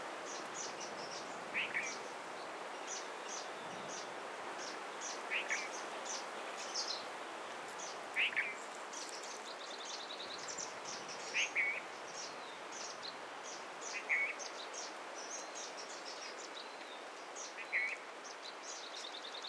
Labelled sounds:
Red-vented Bulbul (Pycnonotus cafer)
- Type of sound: call
- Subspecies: stanfordi
- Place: Kandawgyi coffee farms, Pyin Oo Lwin, Myanmar
- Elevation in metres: 1120
- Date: 2020-03-03 14:29